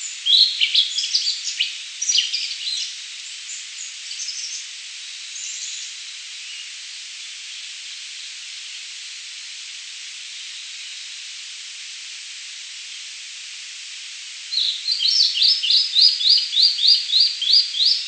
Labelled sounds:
Yellow-legged Thrush (Turdus flavipes)
- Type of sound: song